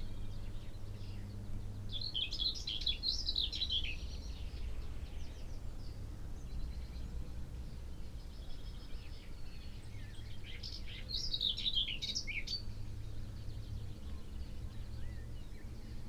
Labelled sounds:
Common Whitethroat (Curruca communis)
- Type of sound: song